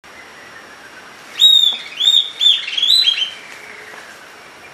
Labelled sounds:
Southern Antpipit (Corythopis delalandi)
- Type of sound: song
- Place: Nerópolis, Goiás-Fundação Paulo de Tarso, Brazil
- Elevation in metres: 850
- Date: 2018-01-11 9:18